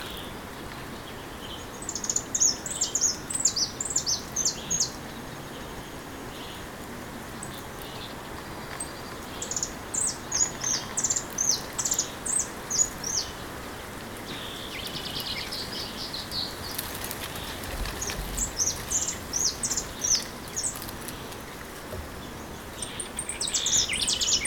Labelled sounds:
Saffron Finch (Sicalis flaveola)
- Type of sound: song